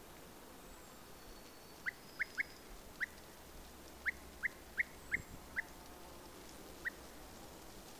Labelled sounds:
European Bee-eater (Merops apiaster)
- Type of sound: call
- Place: Grajewo (near Kurejewka), Grajewo County, Podlaskie Voivodeship, Poland
- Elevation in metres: 140
- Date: 2014-07-18 12:00